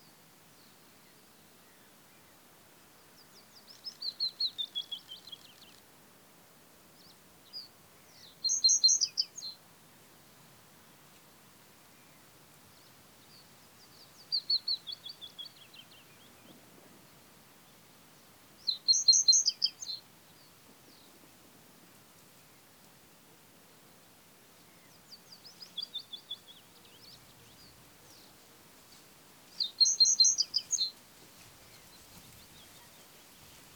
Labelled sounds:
Common Reed Bunting (Emberiza schoeniclus)
- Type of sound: song